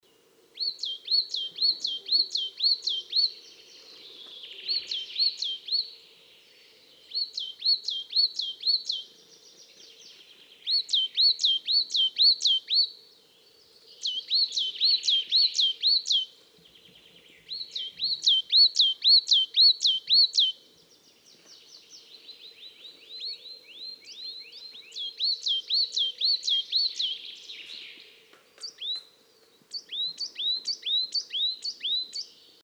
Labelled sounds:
Coal Tit (Periparus ater)
- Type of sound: song
- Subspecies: ater
- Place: Dzhukey, Kazakhstan
- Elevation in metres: 398
- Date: 2011-05-07 07:58